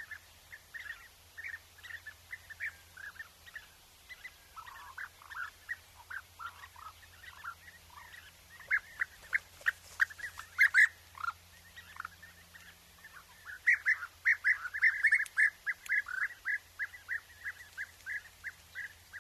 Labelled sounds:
European Bee-eater (Merops apiaster)